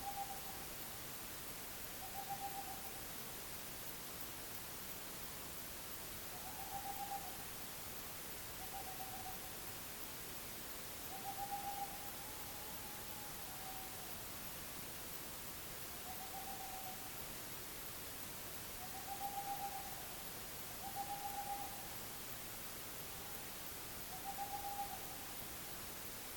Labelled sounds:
Boreal Owl (Aegolius funereus)